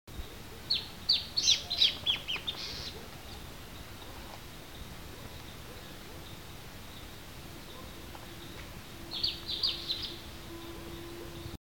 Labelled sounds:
Streak-headed Antbird (Drymophila striaticeps)
- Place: Abra Patricia, Amazonas, Peru
- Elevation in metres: 2000